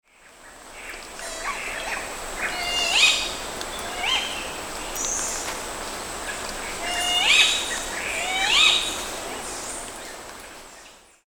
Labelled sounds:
Brigida's Woodcreeper (Hylexetastes brigidai)
- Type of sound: chamado
- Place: FLONA de Carajás, Brazil
- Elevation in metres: 685
- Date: 2019-09-23 15:15